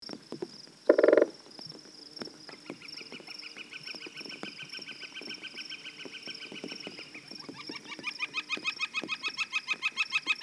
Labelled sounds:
Northern Flicker (Colaptes auratus)
- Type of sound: call, drumming
- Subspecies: red-shafted
- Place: Four Mile Draw Rd, Custer State Park, South Dakota, United States
- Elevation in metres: 1400
- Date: 2015-06-25 11:00